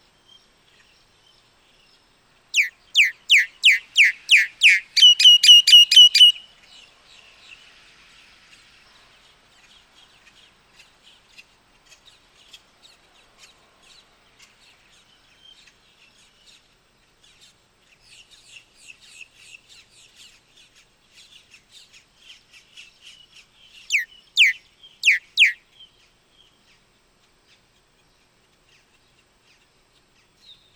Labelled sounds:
Common Myna (Acridotheres tristis)
- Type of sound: song